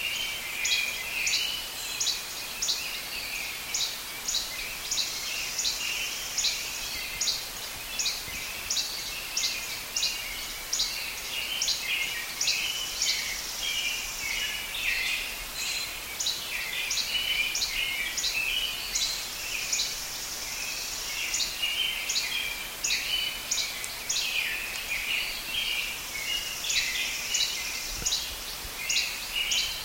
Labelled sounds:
Least Flycatcher (Empidonax minimus)
- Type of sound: song
- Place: Curtis S. Read Scout Reservation, Brant Lake, New York, United States
- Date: 2015-05-17 06:00
- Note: Same birds as XC244560, XC244561 and XC244562